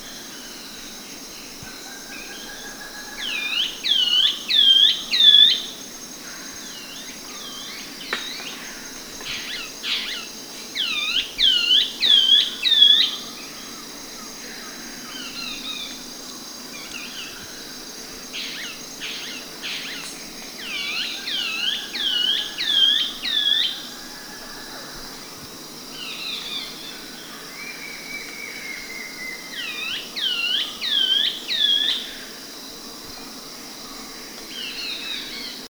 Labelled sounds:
Band-tailed Antwren (Myrmotherula urosticta)
- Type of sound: canto